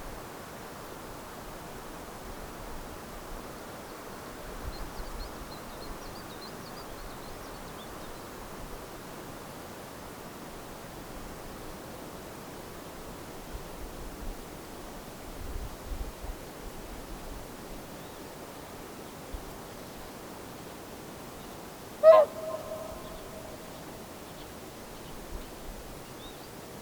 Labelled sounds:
Whooper Swan (Cygnus cygnus)
- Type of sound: call